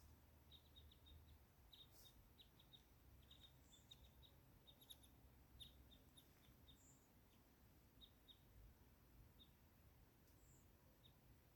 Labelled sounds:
Parrot Crossbill (Loxia pytyopsittacus)
- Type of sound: flight call
- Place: Celle (near Südheide), Niedersachsen, Germany
- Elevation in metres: 80
- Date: 2022-10-22 09:15